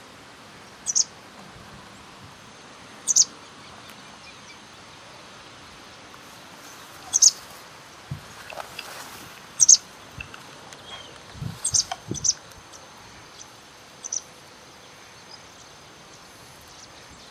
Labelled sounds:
Grassland Yellow Finch (Sicalis luteola)
- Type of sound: song
- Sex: male
- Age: adult
- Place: Setor Samambaia, mata seca, perto da UFG-Agronomia, Goiânia-Goiás, Brazil
- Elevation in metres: 750
- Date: 2019-12-12 16:55